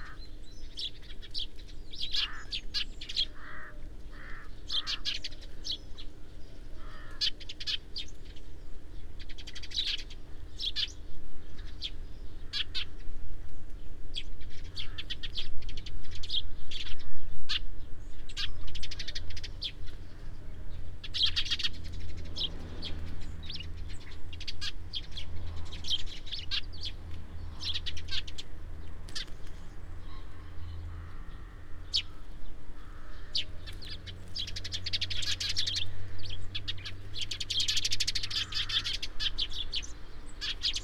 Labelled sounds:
Eurasian Tree Sparrow (Passer montanus)
- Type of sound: call